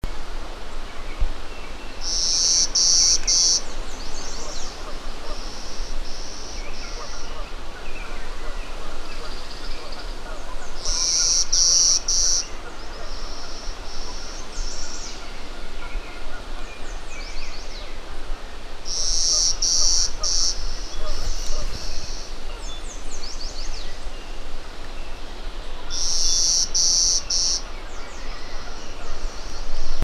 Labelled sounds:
Clay-colored Sparrow (Spizella pallida)
- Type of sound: song
- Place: 3 km south of Fishing Lake, SK, Canada
- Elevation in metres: 3
- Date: 2013-05-30 08:10